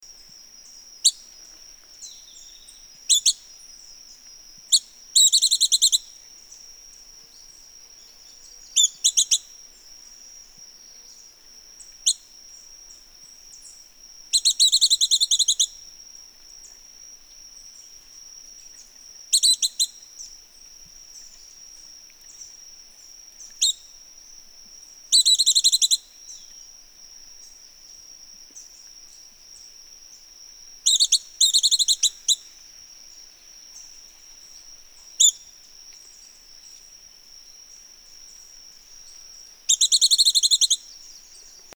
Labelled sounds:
Rufous-browed Tyrannulet (Phylloscartes superciliaris)
- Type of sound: song
- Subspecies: griseocapillus
- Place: Santa Cecilia track, above Paquisha, Zamora-Chinchipe, Ecuador
- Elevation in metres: 1500
- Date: 2011-08-08 14:30